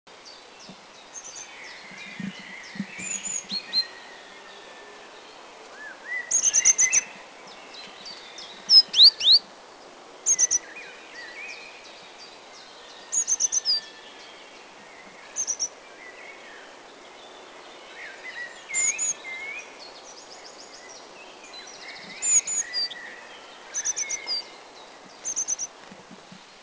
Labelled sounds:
Great Tit (Parus major)
- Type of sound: call
- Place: Viersel, Antwerp, Flanders, Belgium
- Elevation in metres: 10
- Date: 2010-05-15 08:00